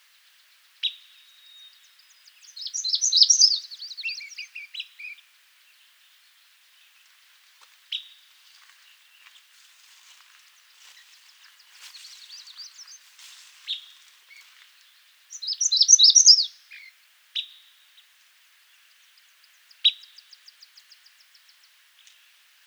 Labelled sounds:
Alder Flycatcher (Empidonax alnorum)
- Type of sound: call